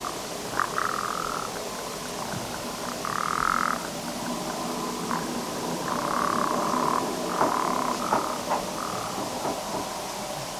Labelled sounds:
Rock Ptarmigan (Lagopus muta)
- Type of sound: lekking, song
- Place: Straumsbukta SNI, Norway
- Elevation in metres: 15
- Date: 2013-04-14 05:00
- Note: Telinga PIP Stereo and Zoom H4n on all night